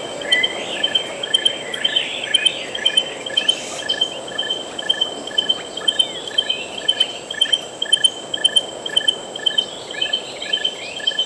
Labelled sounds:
Stierling's Wren-Warbler (Calamonastes stierlingi)
- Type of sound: song